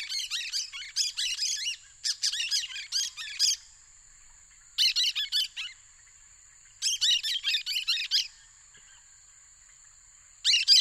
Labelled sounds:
Orange-chinned Parakeet (Brotogeris jugularis)
- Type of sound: song